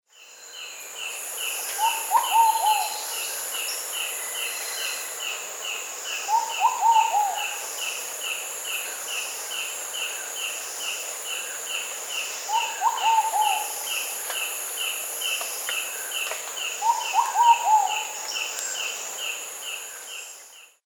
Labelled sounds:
Ruddy Pigeon (Patagioenas subvinacea)
- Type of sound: song
- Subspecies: berlepschi
- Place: Esmeraldas: Playa de Oro, village and vicinity, Río Santiago, Ecuador
- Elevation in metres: 400
- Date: 1997-06-22